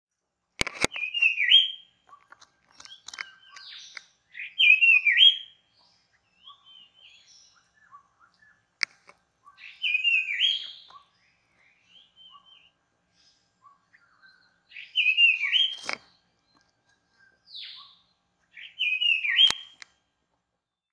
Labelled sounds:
White-chested Babbler (Pellorneum rostratum)
- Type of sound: song
- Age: adult
- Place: Pontian District (near Kukup), Johor, Malaysia
- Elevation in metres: 0
- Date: 2022-05-23 11:30